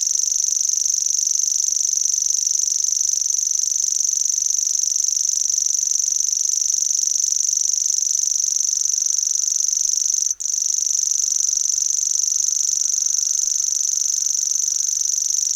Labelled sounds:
Common Grasshopper Warbler (Locustella naevia)
- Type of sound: song night